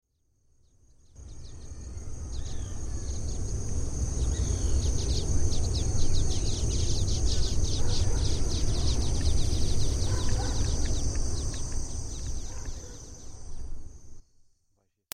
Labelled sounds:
Common Waxbill (Estrilda astrild)
- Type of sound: call
- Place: Parque Municipal Nove de Julho, São Paulo, SP, Brazil
- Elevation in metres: 760
- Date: 2010-02-15 09:00